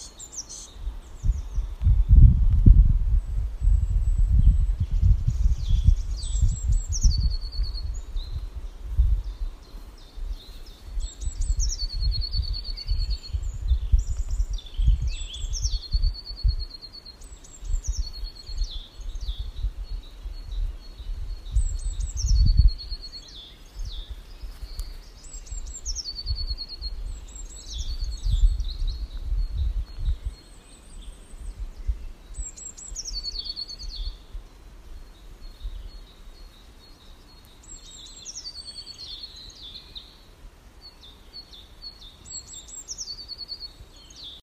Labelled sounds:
Eurasian Blue Tit (Cyanistes caeruleus)